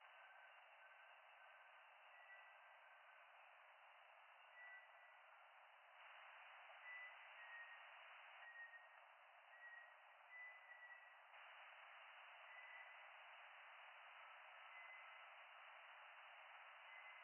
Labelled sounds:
Bartlett's Tinamou (Crypturellus bartletti)
- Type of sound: call
- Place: Tambopata, Madre de Dios, Peru
- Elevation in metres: 200
- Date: 2017-11-02 18:00